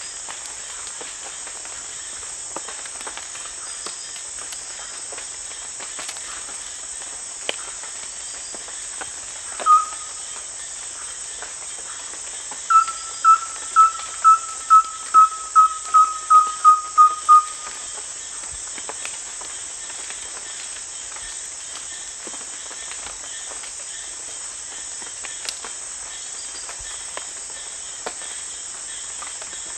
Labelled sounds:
Rusty-belted Tapaculo (Liosceles thoracicus)